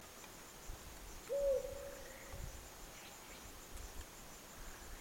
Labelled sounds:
Mottled Wood Owl (Strix ocellata)
- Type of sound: call
- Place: Tansa. Palghar, Maharashtra, India
- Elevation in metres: 194
- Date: 2019-02-10 18:44